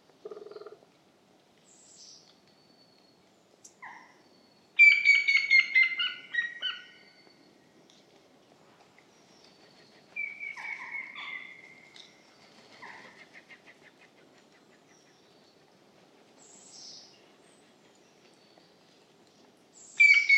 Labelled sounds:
Grey-headed Woodpecker (Picus canus)
- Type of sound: song